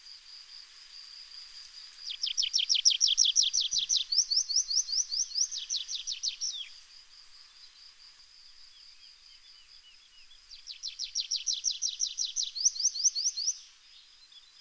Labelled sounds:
Tree Pipit (Anthus trivialis)
- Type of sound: song
- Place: Marsicovetere, Provincia di Potenza, Basilicata, Italy
- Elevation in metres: 1700
- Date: 2017-06-08 10:00